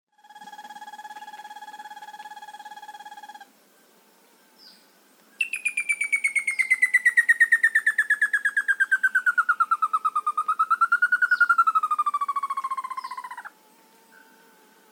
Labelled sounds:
Slaty Bristlefront (Merulaxis ater)
- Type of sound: song
- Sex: male
- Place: Ubatuba, SP. Folha Seca, Brazil
- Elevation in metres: 10
- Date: 2010-12-28 11:00